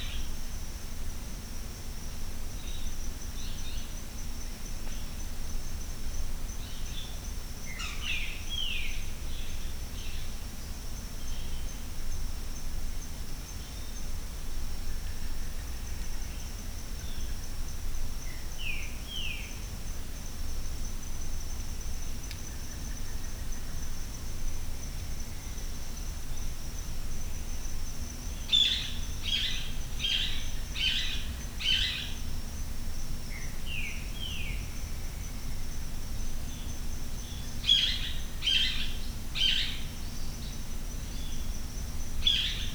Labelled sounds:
Boat-billed Flycatcher (Megarynchus pitangua)